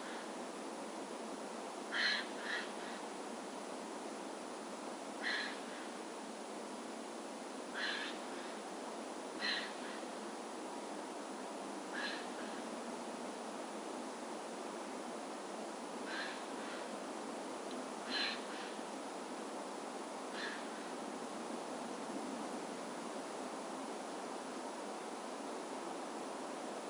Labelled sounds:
Eurasian Jay (Garrulus glandarius)
- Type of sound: alarm call